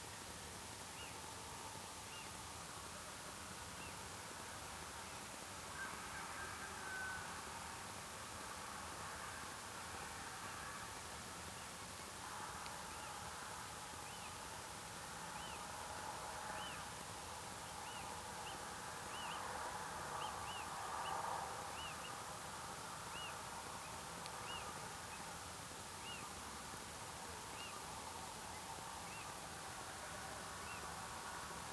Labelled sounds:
Little Owl (Athene noctua)